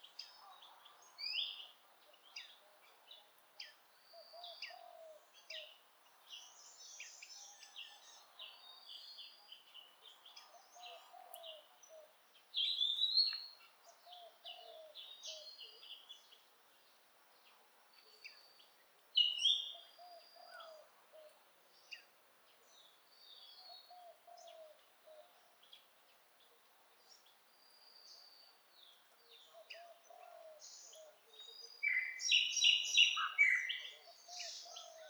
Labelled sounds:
Lesser Racket-tailed Drongo (Dicrurus remifer)
- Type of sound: song